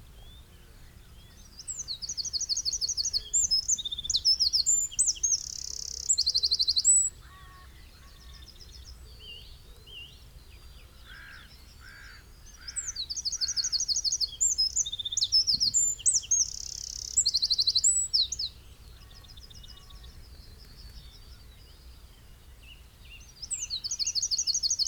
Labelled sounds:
Eurasian Wren (Troglodytes troglodytes)
- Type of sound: song